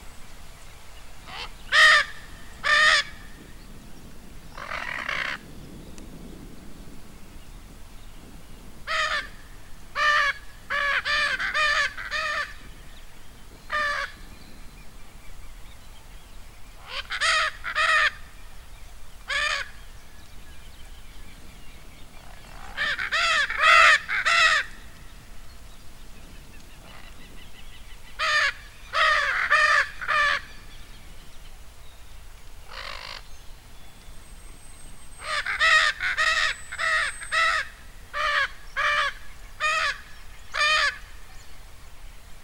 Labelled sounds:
Lear's Macaw (Anodorhynchus leari)
- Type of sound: call